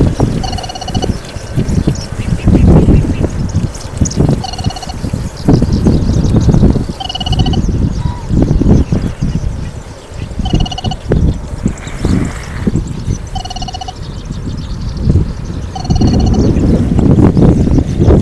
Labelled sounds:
Band-bellied Crake (Zapornia paykullii)
- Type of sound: song